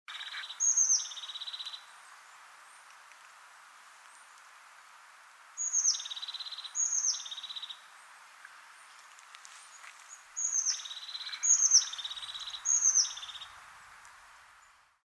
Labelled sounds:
European Crested Tit (Lophophanes cristatus)
- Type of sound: call
- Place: Sallandse Heuvelrug, Nijverdal, Overijssel, Netherlands
- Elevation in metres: 7
- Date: 2012-03-18 13:30